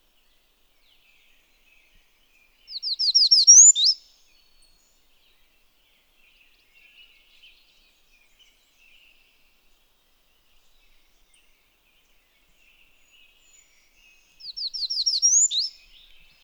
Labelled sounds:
American Redstart (Setophaga ruticilla)
- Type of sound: song